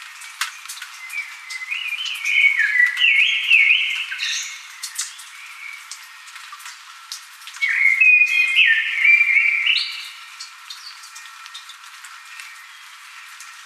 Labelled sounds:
Common Blackbird (Turdus merula)
- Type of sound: song